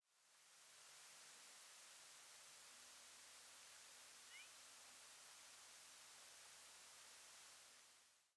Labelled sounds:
Mongolian Finch (Bucanetes mongolicus)
- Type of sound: nocturnal flight call
- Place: Sukaity, Karmana tumani, Navoiy viloyati, Uzbekistan
- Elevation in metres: 320
- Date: 2021-05-02 01:04
- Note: Identified with similar recording : XC527179 Recorded with Olympus LS-P4 and Primo EM-172 microphones Filters used : High-pass filter, Fade in, Fade out, Amplify +12dB